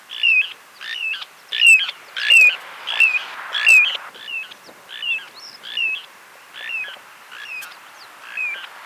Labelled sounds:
Little Ringed Plover (Charadrius dubius)
- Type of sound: song
- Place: Hyères, Var, Provence-Alpes-Côte d'Azur, France
- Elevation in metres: 0
- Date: 2017-04-26 20:00